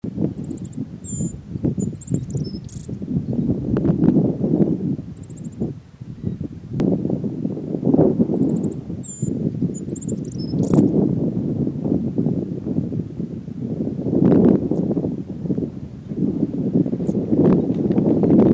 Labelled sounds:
Eyrean Grasswren (Amytornis goyderi)
- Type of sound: call, song
- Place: Cowarie, South Australia, Australia
- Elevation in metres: 30
- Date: 2015-06-06 07:30